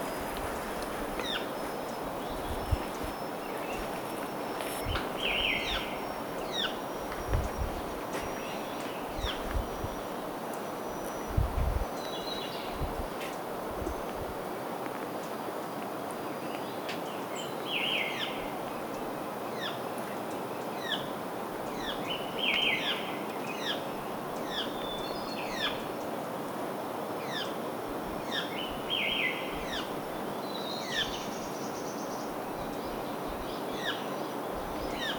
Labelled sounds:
Spotted Nutcracker (Nucifraga caryocatactes)
- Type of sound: call
- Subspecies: owstoni
- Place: Taiwan, Chiayi County, Taiwan Province
- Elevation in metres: 2900
- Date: 2019-06-19 06:46